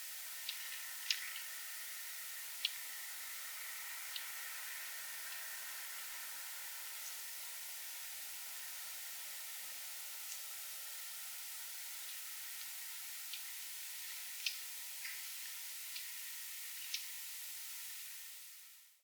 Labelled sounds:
Dusky Warbler (Phylloscopus fuscatus)